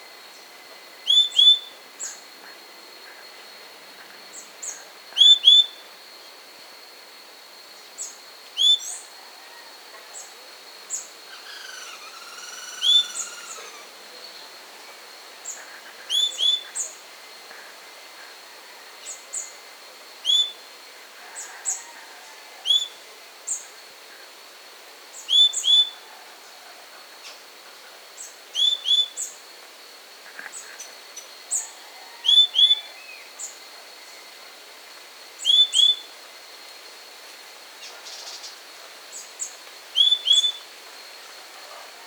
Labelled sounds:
Velvet-fronted Euphonia (Euphonia concinna)
- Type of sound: call
- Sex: female
- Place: Mana Dulce, Cundinamarca, Colombia
- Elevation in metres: 380
- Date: 2020-03-03 11:00